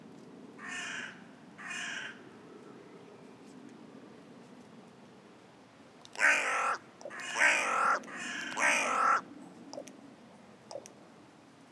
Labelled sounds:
Carrion Crow (Corvus corone)
- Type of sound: alarm call
- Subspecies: corone
- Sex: female, male
- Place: Botanical school, Jardin des Plantes, Paris, Île-de-France, France
- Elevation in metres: 40
- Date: 2019-09-30 18:30
- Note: Mated pair W003 (female) and Alfred (male) alarming during territorial display against trespassing neighbours Rei (male) and Shun (female). In order of appearance: Rei and Shun (in the background), W003 (clucking) and Alfred (bobbing call). Background noises: distant traffic and aerial metro Distance: <2m Equipment: Tascam DR-100mkIII + Sennheiser ME66/K6 + Rycote Super Softie Edits: -6dB high-pass filter at 200Hz